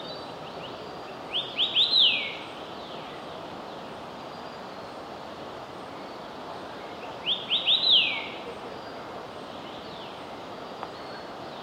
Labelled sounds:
White-eared Sibia (Heterophasia auricularis)
- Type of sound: song